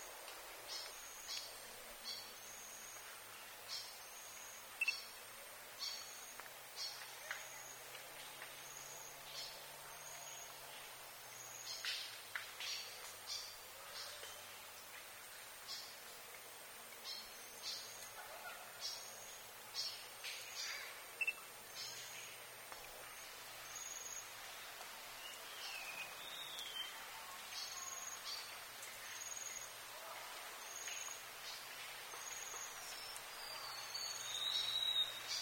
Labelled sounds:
Malaysian Pied Fantail (Rhipidura javanica)
- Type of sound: alarm call